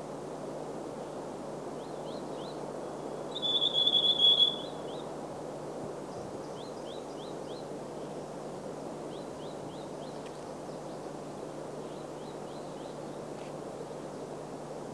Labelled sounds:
Rufous Sibia (Heterophasia capistrata)
- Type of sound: song